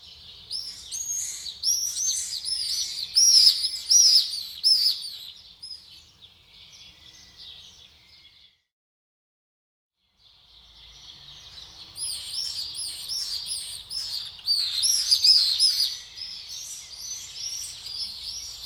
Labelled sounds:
Pallid Swift (Apus pallidus)